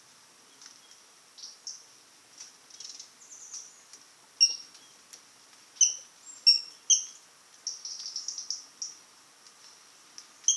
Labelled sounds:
Water Rail (Rallus aquaticus)